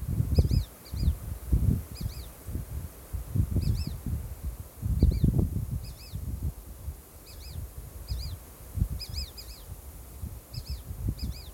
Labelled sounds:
Shikra (Accipiter badius)